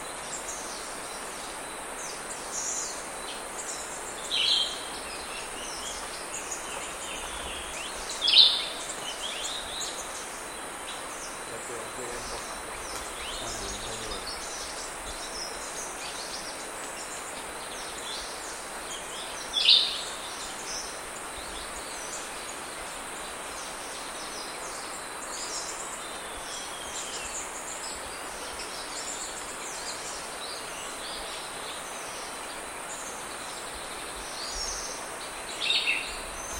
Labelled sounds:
Javan Leafbird (Chloropsis cochinchinensis)
- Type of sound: call
- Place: Gunung Halimun NP, West Java, Indonesia
- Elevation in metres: 1300
- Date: 2014-09-28 08:00